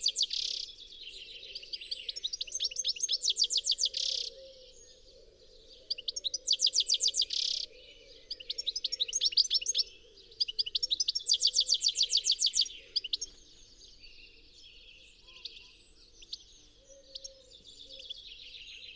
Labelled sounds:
European Goldfinch (Carduelis carduelis)
- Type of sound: song